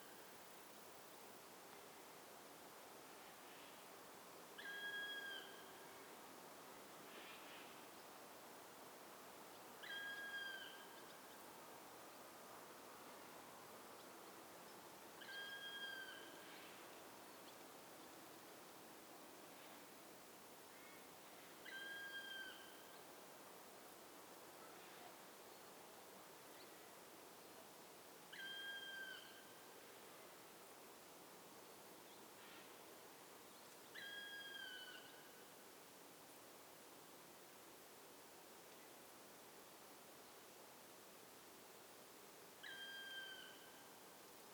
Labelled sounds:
Black Woodpecker (Dryocopus martius)
- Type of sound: call